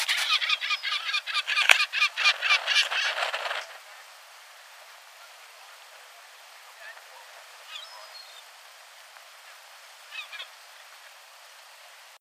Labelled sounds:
Kelp Gull (Larus dominicanus)
- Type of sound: call, flight call
- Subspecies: vetula
- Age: adult
- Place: Gansbaai, Overberg District Municipality, Western Cape, South Africa
- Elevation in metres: 0
- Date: 2015-10-15 09:00